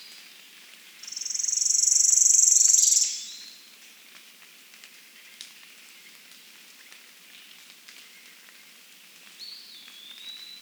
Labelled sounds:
Worm-eating Warbler (Helmitheros vermivorum)
- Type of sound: song